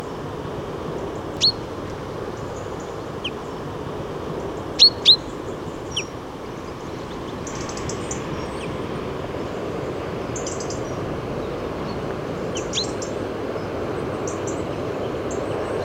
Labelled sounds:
Common Chaffinch (Fringilla coelebs)
- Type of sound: flight call
- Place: Ireland (near Tara Hill), Wexford, County Wexford, Ireland
- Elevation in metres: 240
- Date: 2021-10-29 09:00